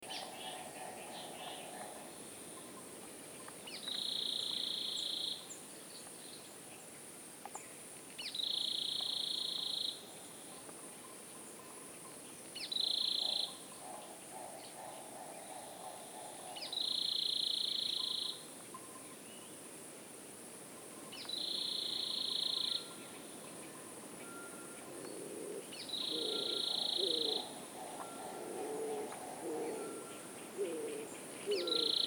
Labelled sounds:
Chestnut-throated Apalis (Apalis porphyrolaema)
- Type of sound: song
- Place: Lembus Forest, Elgeyo-Marakwet County, Kenya
- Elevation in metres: 2750
- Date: 2020-03-11 06:30